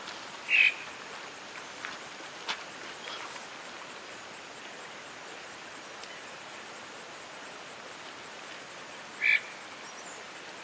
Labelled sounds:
Chalk-browed Mockingbird (Mimus saturninus)
- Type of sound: song
- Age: adult
- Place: Monte Alegre Rio Paranã-Comunidade Sucuri-Bocão, Brazil
- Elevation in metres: 340
- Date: 2023-04-11 17:39
- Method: in the hand